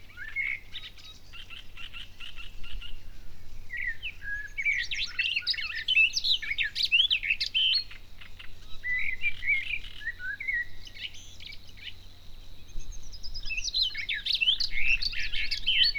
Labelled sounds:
Barred Warbler (Curruca nisoria)
- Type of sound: song